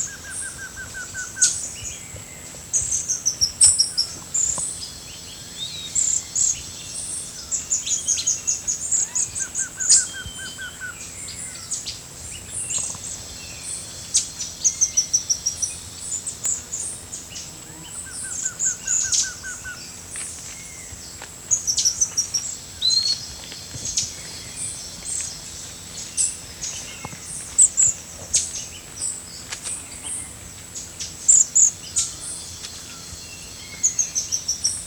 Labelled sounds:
Checker-throated Stipplethroat (Epinecrophylla fulviventris)